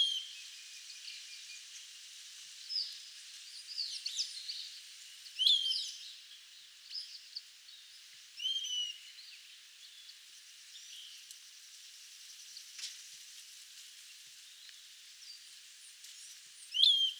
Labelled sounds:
Piratic Flycatcher (Legatus leucophaius)
- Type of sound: song